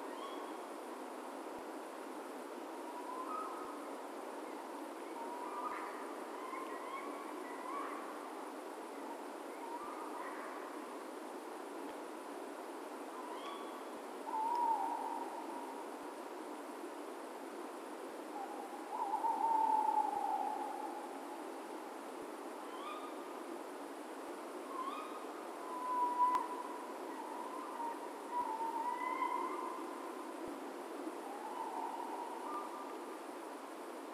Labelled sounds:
Tawny Owl (Strix aluco)